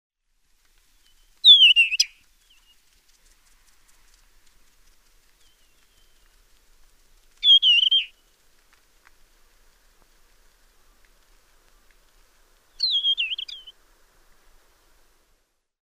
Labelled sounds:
Desert Wheatear (Oenanthe deserti)
- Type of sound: song
- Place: Sharyn canyon area, Kazakhstan
- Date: 2023-05-19 07:00
- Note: Song in display flight